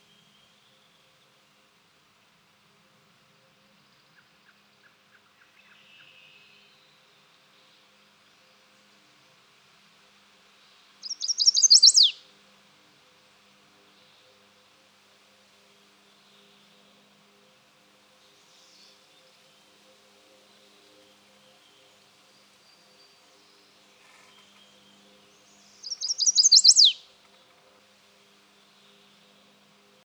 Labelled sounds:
Chestnut-sided Warbler (Setophaga pensylvanica)
- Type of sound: song